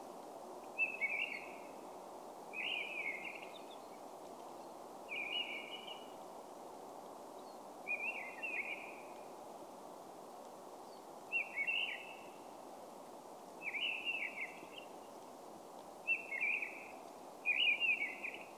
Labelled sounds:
Mistle Thrush (Turdus viscivorus)
- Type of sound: song
- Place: Kåddis, Umeå, Västerbottens län, Sweden
- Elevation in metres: 60
- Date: 2017-04-24 08:30